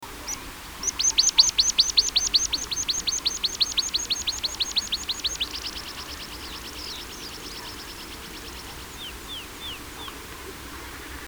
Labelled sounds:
Meadow Pipit (Anthus pratensis)
- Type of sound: flight call, song
- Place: Gmina Pomiechówek (near Czarnowo), Nowy Dwór Mazowiecki County, Masovian Voivodeship, Poland
- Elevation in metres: 70
- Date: 2013-04-18 16:00